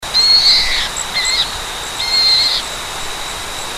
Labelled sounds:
Burrowing Owl (Athene cunicularia)
- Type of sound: alarm call
- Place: Trairi, Trairi, Ceara, Brazil
- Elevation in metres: 70
- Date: 2012-12-17 18:00
- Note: Lowcut at 500Hz and normalized. Bad recording, just for the account